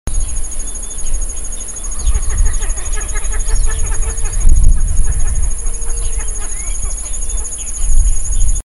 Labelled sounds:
Pied-billed Grebe (Podilymbus podiceps)
- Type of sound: duet, song
- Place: PROCOSARA, PN San Rafael, Paraguay
- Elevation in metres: 300
- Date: 2007-03-23